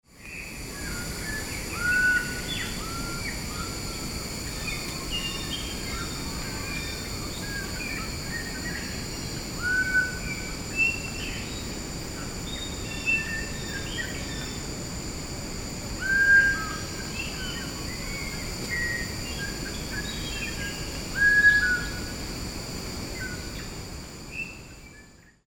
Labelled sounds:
White-crowned Cuckoo (Cacomantis leucolophus)
- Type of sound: song
- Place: Upper Strickland, Western Province, Papua New Guinea
- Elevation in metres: 250
- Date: 2008-03-27 8:00